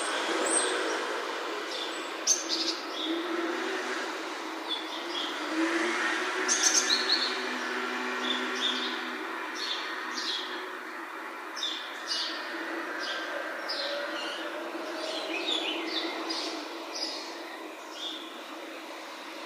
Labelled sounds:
Common Starling (Sturnus vulgaris)